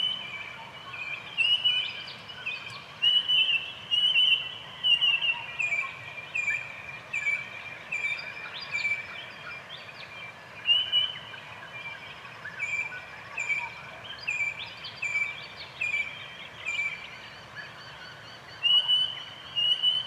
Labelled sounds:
Noisy Miner (Manorina melanocephala)
- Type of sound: dawn song